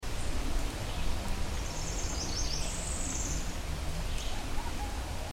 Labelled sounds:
Tropical Parula (Setophaga pitiayumi)
- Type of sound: song
- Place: Nazaré Paulista, São Paulo, Brazil
- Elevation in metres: 1100
- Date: 2014-09-17 09:30